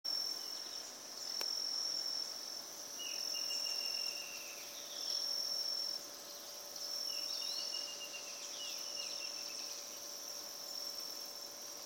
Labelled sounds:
Spix's Warbling Antbird (Hypocnemis striata)
- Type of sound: song
- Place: Novo Progresso, Para, Brazil
- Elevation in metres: 240
- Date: 2014-01-06 14:30
- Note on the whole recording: Sound recorded in a open area near the reserv